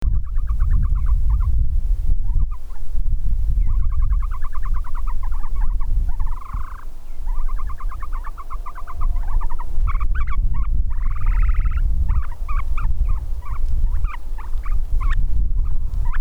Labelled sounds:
Rufous-bellied Seedsnipe (Attagis gayi)
- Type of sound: call
- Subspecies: latreillii
- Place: Napo: antennas above Papallacta Pass, Ecuador
- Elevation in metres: 4100
- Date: 2021-06-23 08:55